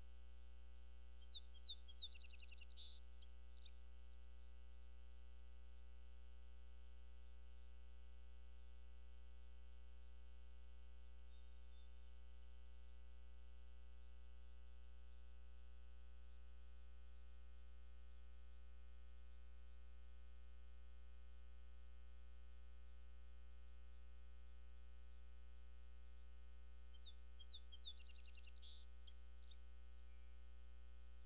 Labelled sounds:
Song Sparrow (Melospiza melodia)
- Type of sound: song